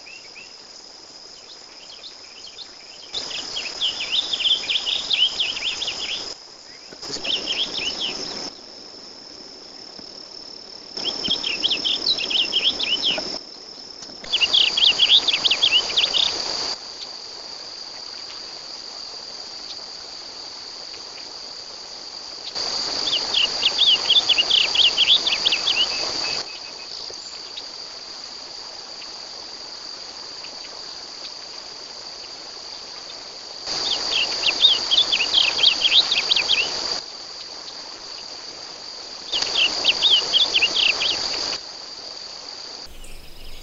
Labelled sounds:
Blue Grosbeak (Passerina caerulea)
- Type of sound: song